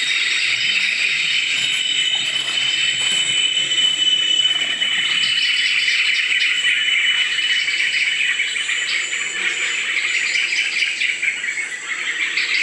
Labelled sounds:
White-fronted Nunbird (Monasa morphoeus)
- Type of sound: call